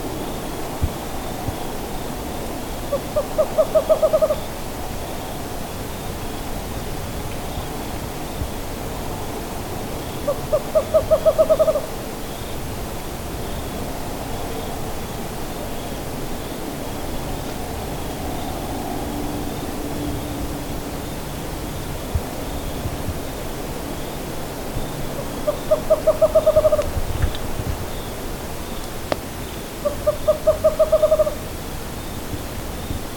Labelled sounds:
Western Screech Owl (Megascops kennicottii)
- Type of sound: call